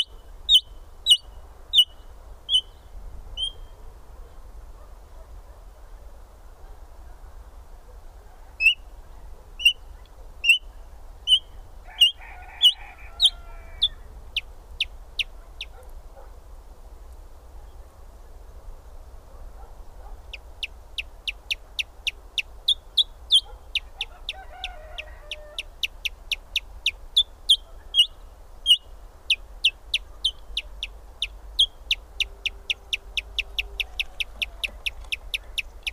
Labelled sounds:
Black-winged Kite (Elanus caeruleus)